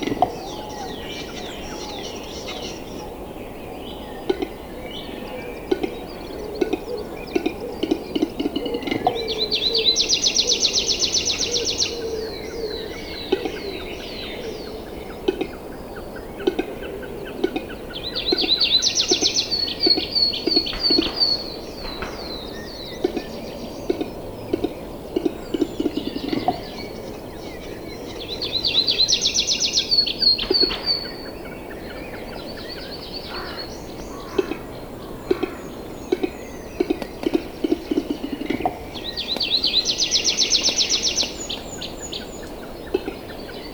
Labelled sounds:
Western Capercaillie (Tetrao urogallus)